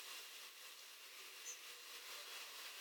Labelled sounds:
Spotted Flycatcher (Muscicapa striata)
- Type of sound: nocturnal flight call
- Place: Plaça Vila VNG - Catalunya, Spain
- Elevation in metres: 20
- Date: 2022-05-12 01:20